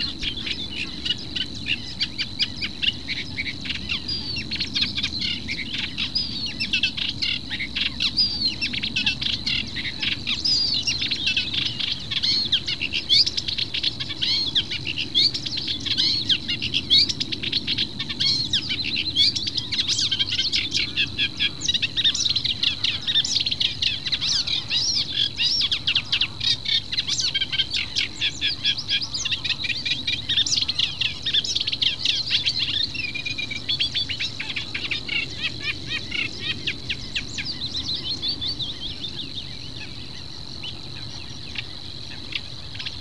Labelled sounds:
Eurasian Reed Warbler (Acrocephalus scirpaceus)
- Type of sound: song